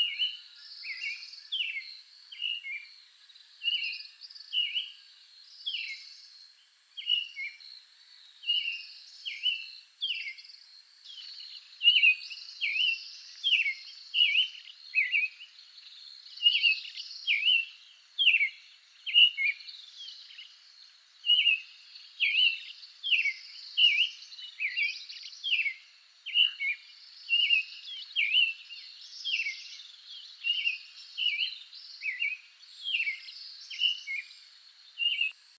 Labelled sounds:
Summer Tanager (Piranga rubra)
- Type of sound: song